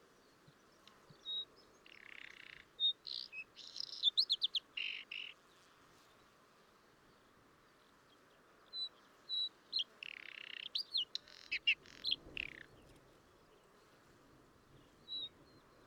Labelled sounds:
Bluethroat (Luscinia svecica)
- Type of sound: song